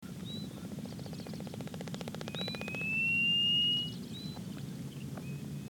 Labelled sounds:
Eastern Clapper Lark (Mirafra fasciolata)
- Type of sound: song
- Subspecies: fasciolata
- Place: Benfontijn Gamereserve, Lejweleputswa, Free State, South Africa
- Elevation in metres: 1200
- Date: 2013-01-18